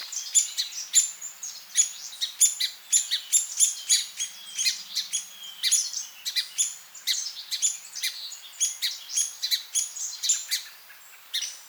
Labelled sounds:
Downy Woodpecker (Dryobates pubescens)
- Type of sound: call
- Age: juvenile
- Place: Openlands Lakeshore Preserve, Lake County, Illinois, United States
- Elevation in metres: 200
- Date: 2020-07-07 08:15
- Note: Juvenile begging to parent on same dead snag. Juvenile occasionally would do some wing fluttering. Light wind and high humidity. Partly cloudy skies with temps in the upper 70s